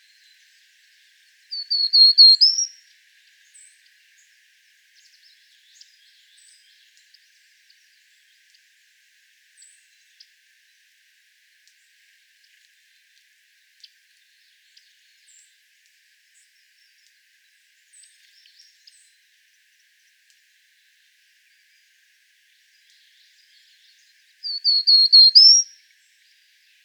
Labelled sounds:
Black-throated Blue Warbler (Setophaga caerulescens)
- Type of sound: song
- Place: Kettle Moraine State Park, South Unit, Waukesha Co., Wisconsin, United States
- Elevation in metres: 270
- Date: 2010-05-09 11:00